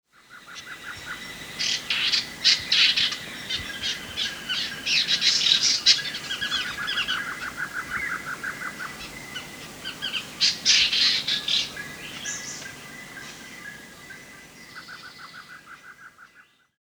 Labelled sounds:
Pin-striped Tit-Babbler (Mixornis gularis)
- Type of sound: song
- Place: Cat Tien National Park, Cochinchina, Vietnam
- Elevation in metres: 100